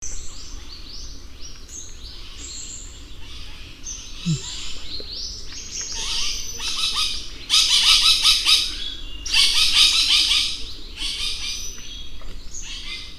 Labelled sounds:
Blue-winged Parakeet (Psittacula columboides)
- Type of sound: flight call
- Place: Sancordem VP (near Sancordem), South Goa, Goa, India
- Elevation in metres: 60
- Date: 2013-11-26 08:00